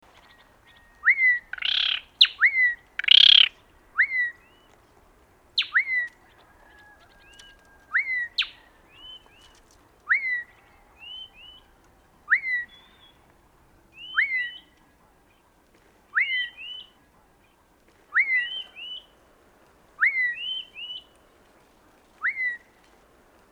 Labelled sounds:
Red-naped Bushshrike (Laniarius ruficeps)
- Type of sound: song
- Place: Negele - Filtu Road, 32 km east of Negele, Ethiopia
- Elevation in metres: 1200
- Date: 2015-01-04 11:50
- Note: song duet from the same pair as in XC210002, in response to playback